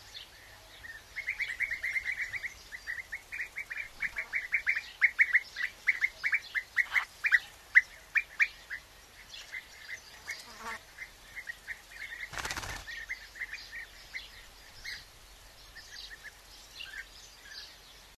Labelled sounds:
European Bee-eater (Merops apiaster)